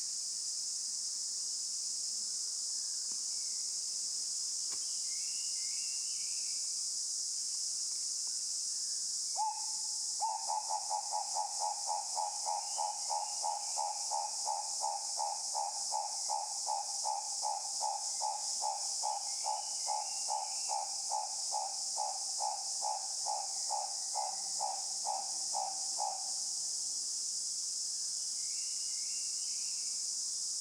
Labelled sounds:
Yellow-billed Turaco (Tauraco macrorhynchus)
- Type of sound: song
- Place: Gola Rainforest NP, Sierra Leone
- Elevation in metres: 280
- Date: 2023-02-02 18:06